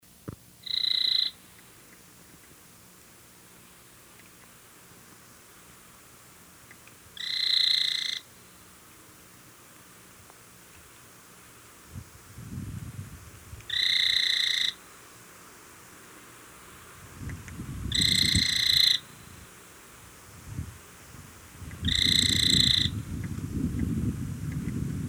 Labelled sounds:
Loja Tapaculo (Scytalopus androstictus)
- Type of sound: call
- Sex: male
- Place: Loja: Cordillera las Lagunillas, Ecuador
- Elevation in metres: 3450
- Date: 1992-11-09 07:00
- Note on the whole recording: Collected (ZMUC 80126, type specimen of androstictus). Tape ref.: (LXIA 80-101)